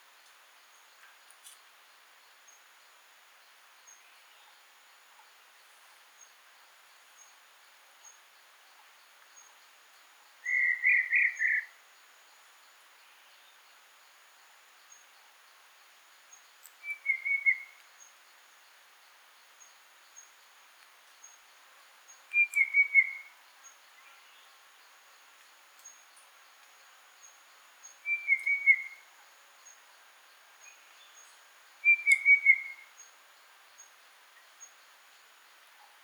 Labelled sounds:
Banded Bay Cuckoo (Cacomantis sonneratii)
- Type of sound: song
- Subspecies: sonneratii
- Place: Phou Phamarn Rock View Point, Phou Hin Poun NPA, Khammouane, Laos
- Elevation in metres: 480
- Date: 2022-02-28 17:45